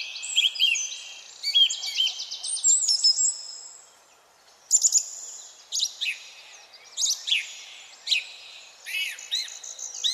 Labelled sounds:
Song Thrush (Turdus philomelos)
- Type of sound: song